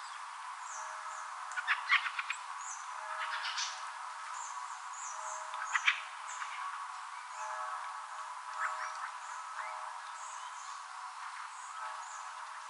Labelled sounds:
Fieldfare (Turdus pilaris)